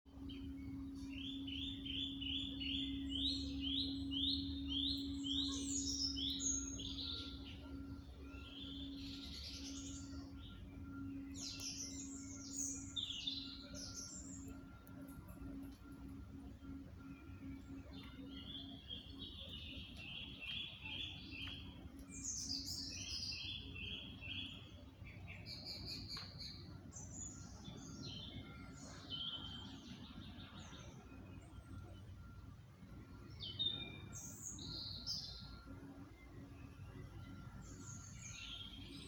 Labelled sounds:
Song Thrush (Turdus philomelos)
- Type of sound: song
- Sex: male
- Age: adult
- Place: Arrondissement de Chartres (near Lèves), Eure-et-Loir, Centre-Val de Loire, France
- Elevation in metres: 130
- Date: 2021-05-28 17:30
- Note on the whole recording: Les grive musicienne chantent très souvent dans la canopée leur chant est puissant et portent loin. Elles utilisent souvent des imitations d'autres oiseaux dans ses phrases